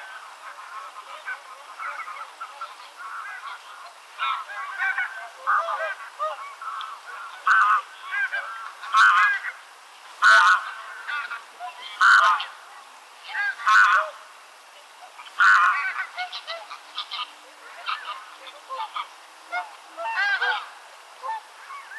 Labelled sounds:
Whooper Swan (Cygnus cygnus)